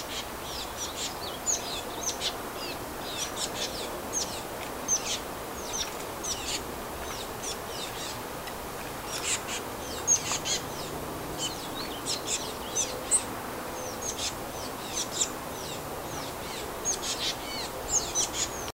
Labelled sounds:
Black-crested Titmouse (Baeolophus atricristatus)